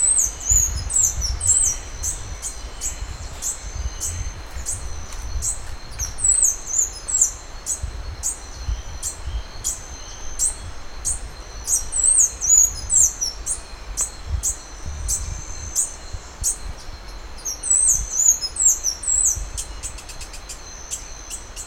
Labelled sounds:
Orange-billed Sparrow (Arremon aurantiirostris)
- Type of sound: song